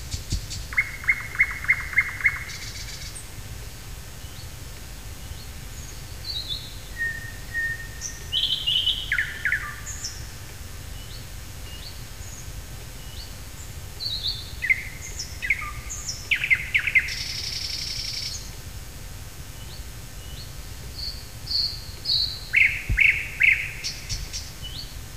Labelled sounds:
Thrush Nightingale (Luscinia luscinia)
- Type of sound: song